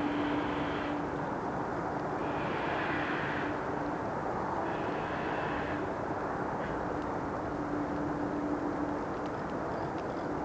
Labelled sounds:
Grey Heron (Ardea cinerea)